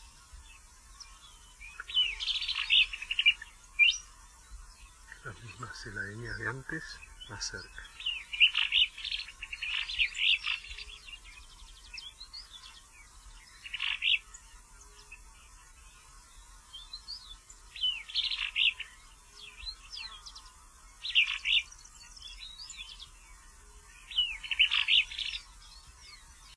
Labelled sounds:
Small-billed Elaenia (Elaenia parvirostris)
- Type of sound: song